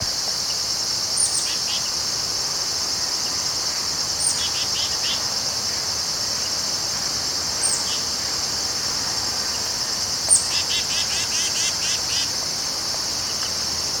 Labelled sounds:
Black-capped Chickadee (Poecile atricapillus)
- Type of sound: call
- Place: Hawk Rise Sanctuary (near Linden), Union County, New Jersey, United States
- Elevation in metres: 0
- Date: 2020-10-01 07:30